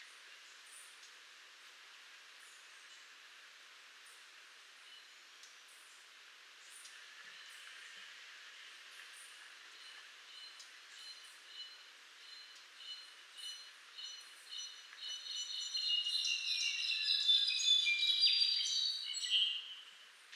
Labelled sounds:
Brown-backed Solitaire (Myadestes occidentalis)
- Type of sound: song